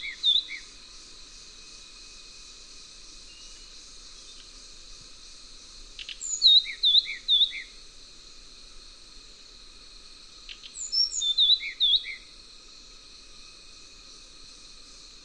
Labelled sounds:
Blue-throated Blue Flycatcher (Cyornis rubeculoides)
- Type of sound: song